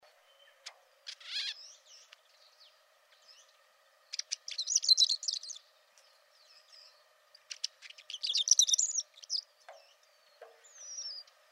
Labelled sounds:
Cinnamon-breasted Bunting (Emberiza tahapisi)
- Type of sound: call, song
- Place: Wadi Darbat, Dhofar, Oman
- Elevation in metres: 280
- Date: 2014-01-04 07:49
- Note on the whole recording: Individual singing and calling in mid strata of riverine forest. close to rocky cliffs. Recording Equipment: Telinga Pro 7 Stereo Dat Mic, Sounddevices 702